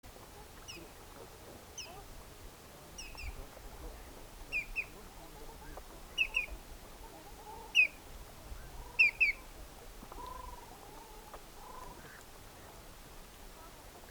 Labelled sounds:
Common Greenshank (Tringa nebularia)
- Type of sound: flight call
- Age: adult
- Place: Tonya Avangardnaya, Kamyzyaksky District, Astrakhan Oblast, Russian Federation
- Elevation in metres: -30
- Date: 2023-09-08 18:30